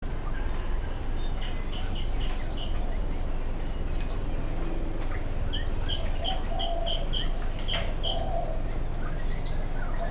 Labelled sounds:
Greenish Warbler (Phylloscopus trochiloides)
- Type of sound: call
- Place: Tambon Mae Win, Amphoe Mae Wang, Chang Wat Chiang Mai, Thailand
- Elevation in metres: 480
- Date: 2016-11-07 06:30